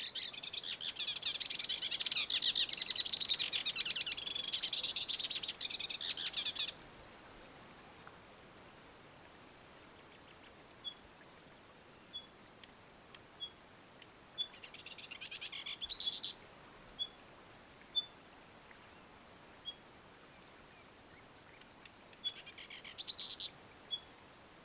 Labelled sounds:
Sykes's Warbler (Iduna rama)
- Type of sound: song